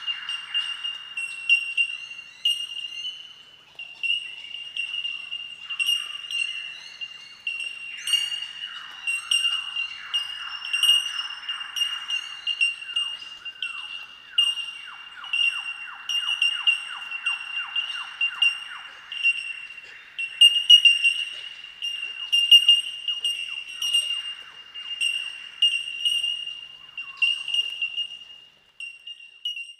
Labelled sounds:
Bell Miner (Manorina melanophrys)
- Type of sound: call